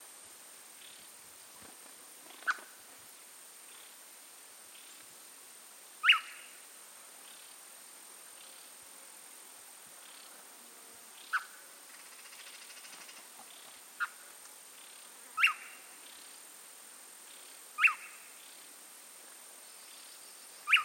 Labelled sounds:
Blue Mockingbird (Melanotis caerulescens)
- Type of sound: call
- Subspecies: caerulescens
- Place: Arroyo Mentidero y Rio Cuchujaqui, Sonora, Mexico
- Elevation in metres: 240
- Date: 2013-12-13 9:15
- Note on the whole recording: All foreground noises are this species with the exception of some Streak-backed Oriole chatter toward the end